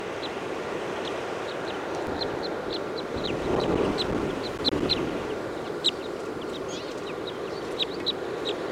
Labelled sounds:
Red Crossbill (Loxia curvirostra)